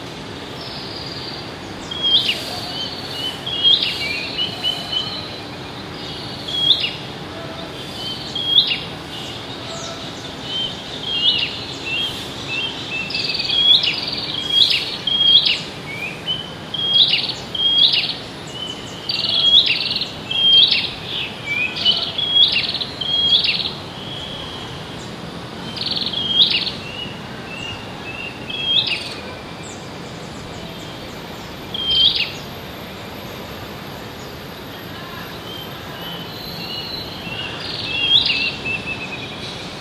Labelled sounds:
Olive-backed Tailorbird (Orthotomus sepium)
- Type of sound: song
- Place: Bogor Botanical Gardens, Bogor, West Java, Indonesia
- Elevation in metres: 280
- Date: 2015-03-18 08:00